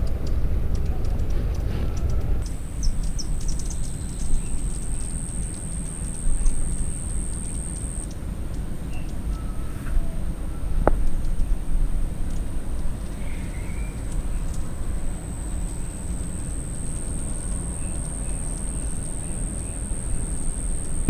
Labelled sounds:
Canivet's Emerald (Cynanthus canivetii)
- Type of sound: call